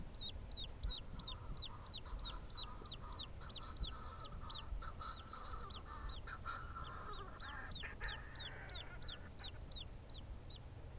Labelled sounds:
Manx Shearwater (Puffinus puffinus)
- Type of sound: song
- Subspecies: puffinus
- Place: Arrondissement de Brest (near Le Conquet), Finistere, Brittany, France
- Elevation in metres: 0
- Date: 2022-08-03 00:07